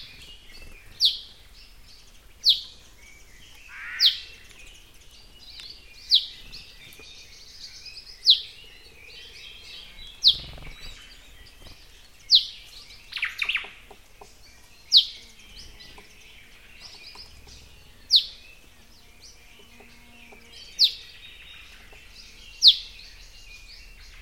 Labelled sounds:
Akiapolaau (Hemignathus wilsoni)
- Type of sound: begging call